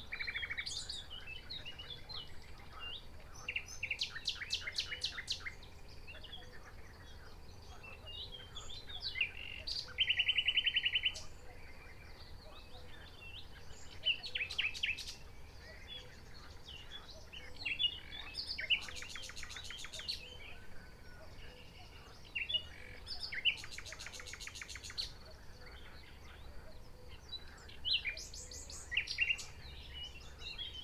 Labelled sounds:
Common Nightingale (Luscinia megarhynchos)
- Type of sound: song